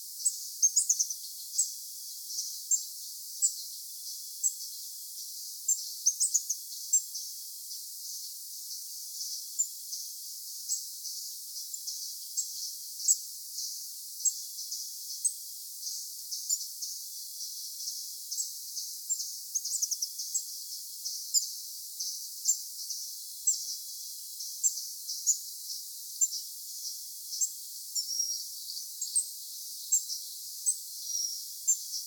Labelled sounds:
African Dusky Flycatcher (Muscicapa adusta)